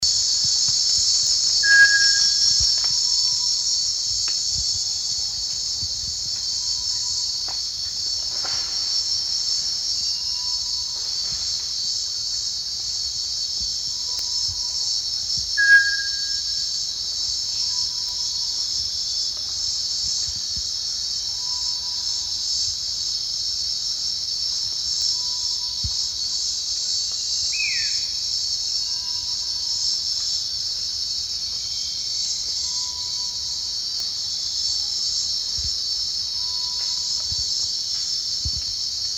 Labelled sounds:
Bartlett's Tinamou (Crypturellus bartletti)
- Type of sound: song
- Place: Orellana: 'Maxus' road km 37 (27 km SSE Pompeya), Ecuador
- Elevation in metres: 250
- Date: 1994-07-12 18:20